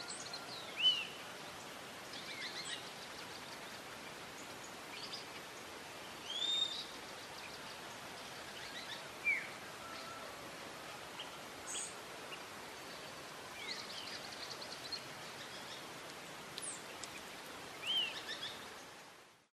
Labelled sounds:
Smoke-colored Pewee (Contopus fumigatus)